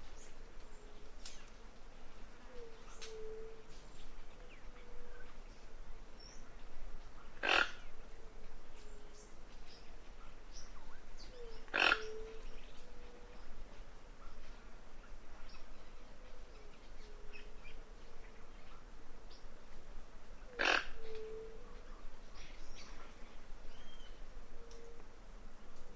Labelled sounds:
Toco Toucan (Ramphastos toco)
- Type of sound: call